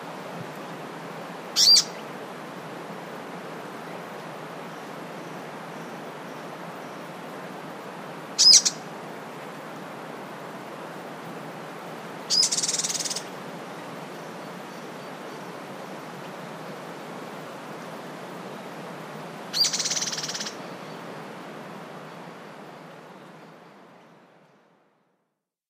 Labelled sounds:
Ochre-rumped Antbird (Drymophila ochropyga)
- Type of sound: call
- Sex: male
- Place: Parque do Zizo, Sao Paulo State, Brazil
- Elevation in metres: 700
- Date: 2016-09-06 15:55
- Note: probably a male